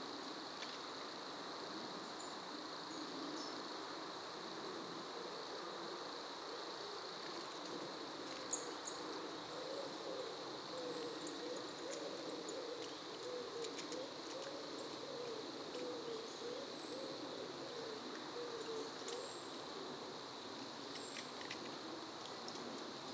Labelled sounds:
Eurasian Nuthatch (Sitta europaea)
- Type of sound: song